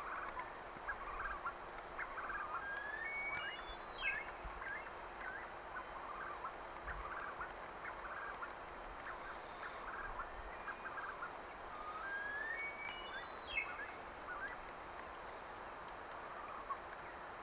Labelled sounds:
Caucasian Snowcock (Tetraogallus caucasicus)
- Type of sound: song